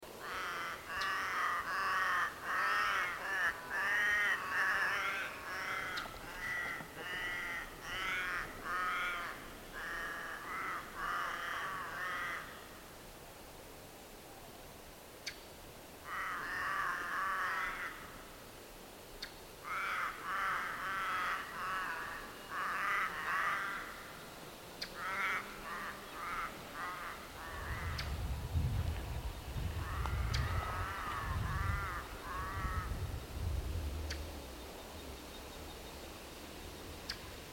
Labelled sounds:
Forest Raven (Corvus tasmanicus)
- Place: Peter Murrell Conservation Area, Tas, Australia
- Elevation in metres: 60
- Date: 2022-04-18 12:15
- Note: A flock of birds calling from bushland. Another bird species is calling from nearby but I couldn't identify it